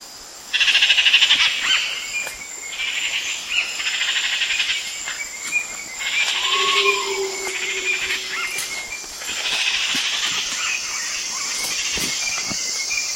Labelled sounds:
Moluccan Cuckooshrike (Coracina atriceps)
- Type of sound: call, song
- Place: Weda, Central Halmahera, North Maluku, Indonesia
- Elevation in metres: 80
- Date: 2014-09-22 10:00